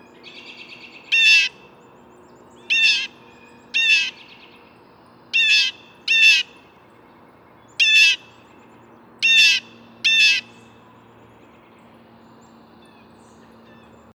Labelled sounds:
Blue Jay (Cyanocitta cristata)
- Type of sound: call